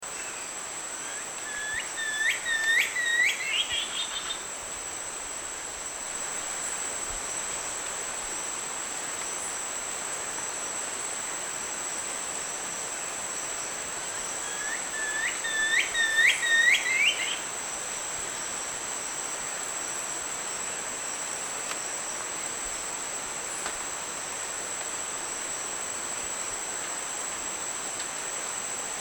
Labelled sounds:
Northern Barred Woodcreeper (Dendrocolaptes sanctithomae)
- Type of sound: song
- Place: Buenaventura, Valle del Cauca, Colombia
- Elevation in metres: 100
- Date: 2017-09-01 07:30